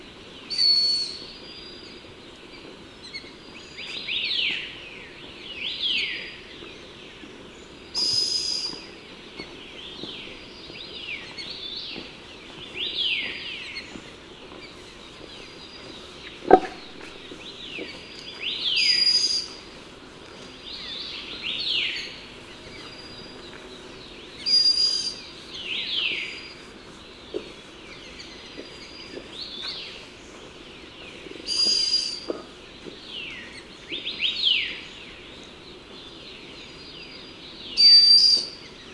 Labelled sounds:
Rufous-crowned Laughingthrush (Pterorhinus ruficeps)
- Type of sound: call
- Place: Lalashan, Taiwan
- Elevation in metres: 1500
- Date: 2021-04-07 06:30